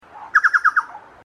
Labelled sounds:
Chucao Tapaculo (Scelorchilus rubecula)
- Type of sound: song
- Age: adult
- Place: Panguipulli (near Tratraico), Valdivia, Los Ríos, Chile
- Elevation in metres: 220
- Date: 2020-08-03 09:00